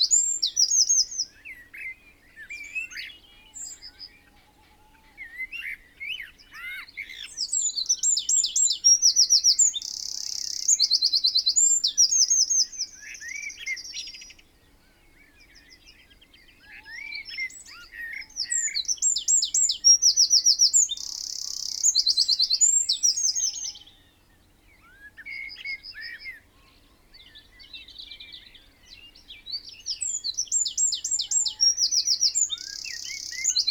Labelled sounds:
Common Blackbird (Turdus merula)